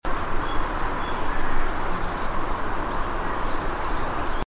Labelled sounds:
American Bushtit (Psaltriparus minimus)
- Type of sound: alarm call
- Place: Swan Lake, Victoria, Vancouver Island, BC, Canada
- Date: 2012-08-26 08:42